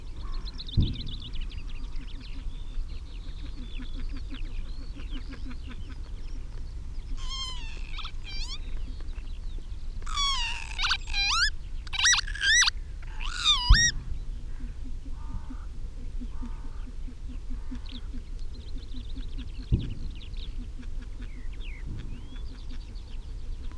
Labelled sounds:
Northern Lapwing (Vanellus vanellus)
- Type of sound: song
- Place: Ryedale District (near West Lutton), North Yorkshire, England, United Kingdom
- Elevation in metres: 100
- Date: 2009-03-26
- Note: Northern lapwing song ... not filtered ... parabolic ... background noise ... recorded early morning